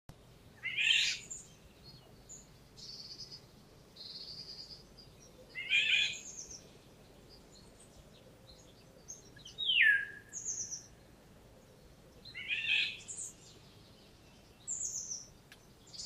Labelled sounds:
Eurasian Golden Oriole (Oriolus oriolus)
- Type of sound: call
- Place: Oder-Spree (near Storkow (Mark)), Brandenburg, Germany
- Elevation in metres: 40
- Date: 2018-07-09 05:37